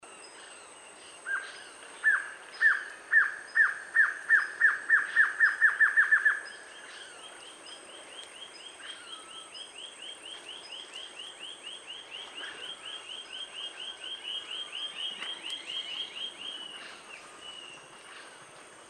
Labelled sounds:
Glossy Antshrike (Sakesphorus luctuosus)
- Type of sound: Song
- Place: Brazil Cristalino Jungle Lodge, MT, Brazil
- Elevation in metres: 250
- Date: 2003-11-26 08:57